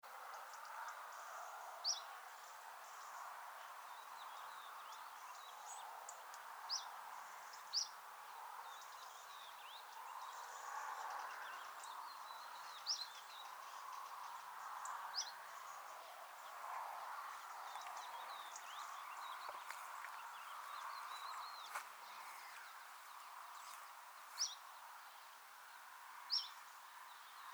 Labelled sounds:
Common Chiffchaff (Phylloscopus collybita)
- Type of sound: call
- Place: Montargil, Ponte de Sor, Portalegre, Portugal
- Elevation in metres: 80
- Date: 2016-10-28 09:30
- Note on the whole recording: (reduction of low frequencies) Habitat: Salix sp